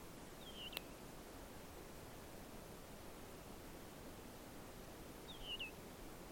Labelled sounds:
Desert Wheatear (Oenanthe deserti)
- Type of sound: song
- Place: Sevrei, Omnogovi, Mongolia
- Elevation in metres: 1400
- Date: 2013-06-10 06:30
- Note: Singing from buildings in stony/sandy desert